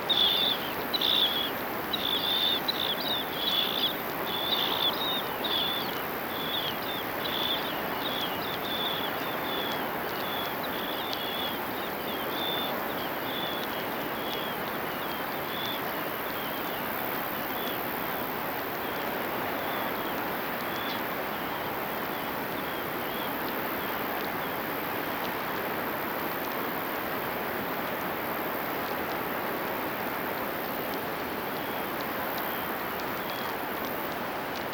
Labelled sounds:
Dunlin (Calidris alpina)